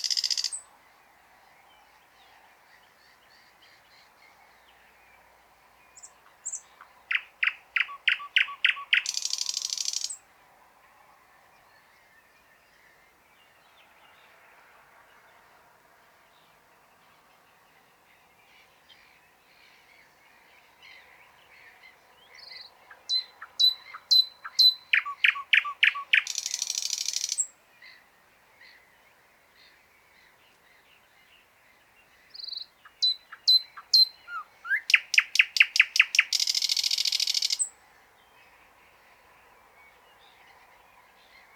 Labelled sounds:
Thrush Nightingale (Luscinia luscinia)
- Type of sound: song